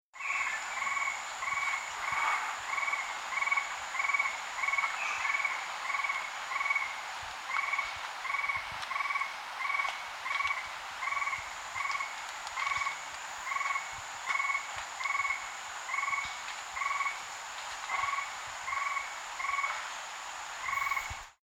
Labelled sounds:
Tatama Tapaculo (Scytalopus alvarezlopezi)
- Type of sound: song
- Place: PN Tatamá, Montezuma trail near Pueblo Rico, Risaralda, Colombia
- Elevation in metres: 1600
- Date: 2010-01-01 16:40